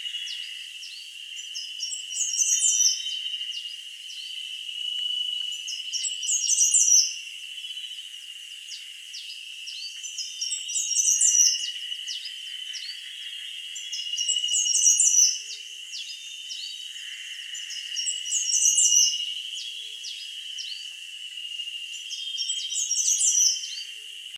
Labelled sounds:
White-lored Warbler (Myiothlypis conspicillata)
- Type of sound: song